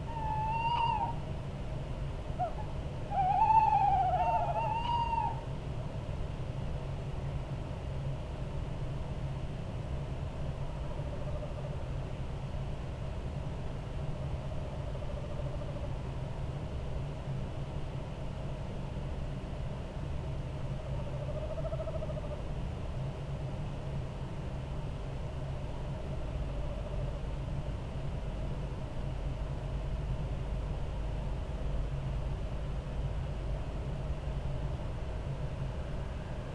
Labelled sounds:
Tawny Owl (Strix aluco)
- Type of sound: call